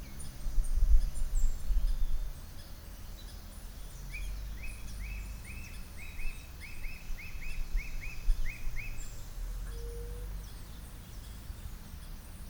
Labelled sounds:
Ornate Hawk-Eagle (Spizaetus ornatus)
- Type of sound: song